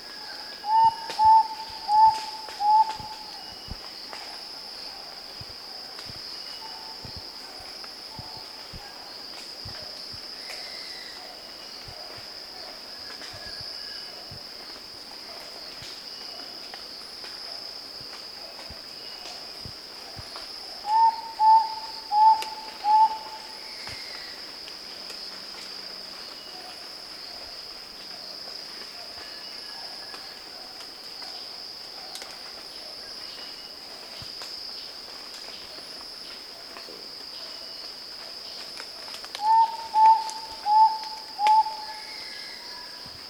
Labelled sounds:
Alta Floresta Antpitta (Hylopezus whittakeri)
- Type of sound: song